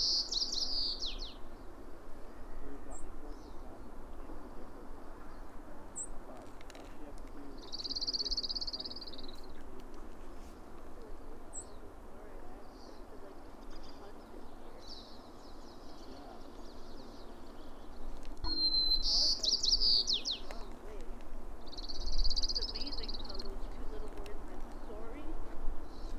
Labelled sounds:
White-crowned Sparrow (Zonotrichia leucophrys)
- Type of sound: song